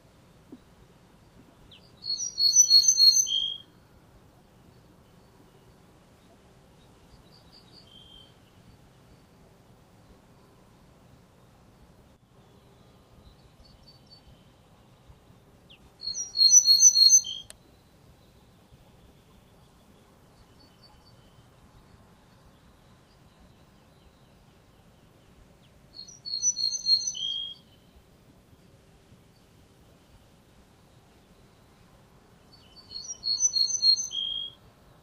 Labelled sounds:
Ortolan Bunting (Emberiza hortulana)
- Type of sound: song